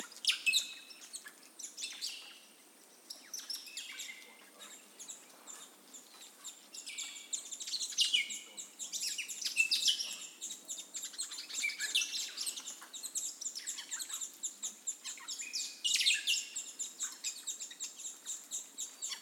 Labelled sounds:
Strong-billed Honeyeater (Melithreptus validirostris)
- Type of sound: call
- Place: Edgar Dam Campground, Southwest, Derwent Valley Council, Tasmania, Australia
- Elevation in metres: 320
- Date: 2023-04-14 14:00